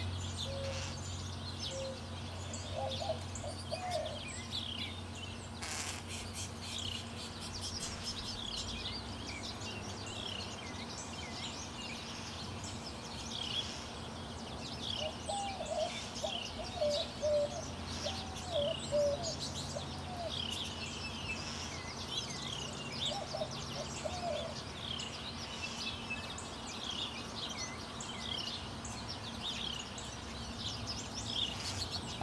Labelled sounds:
White-winged Dove (Zenaida asiatica)
- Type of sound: song